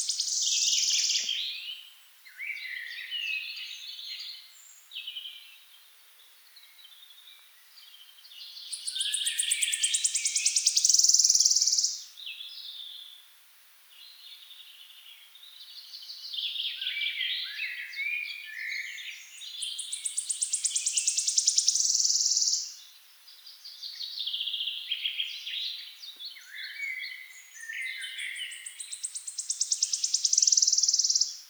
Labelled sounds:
Wood Warbler (Phylloscopus sibilatrix)